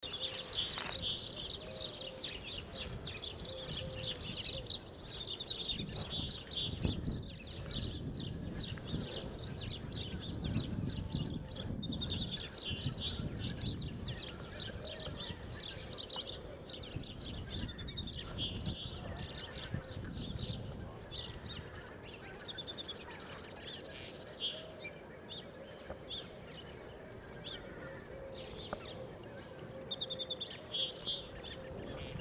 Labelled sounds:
Song Sparrow (Melospiza melodia)
- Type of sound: song
- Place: Arrondissement Sint-Niklaas (near Beveren), Oost-Vlaanderen, Vlaams Gewest, Belgium
- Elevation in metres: 0
- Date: 2022-02-27 08:42